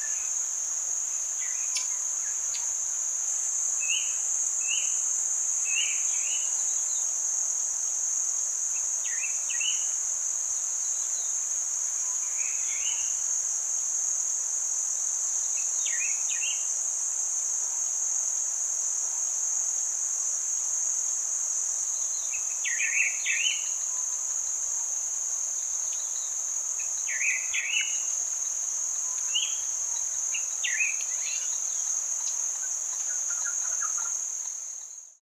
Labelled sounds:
Red-tailed Greenbul (Criniger calurus)